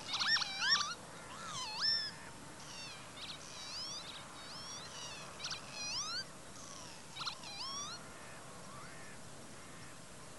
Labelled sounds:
Northern Lapwing (Vanellus vanellus)
- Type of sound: nocturnal flight call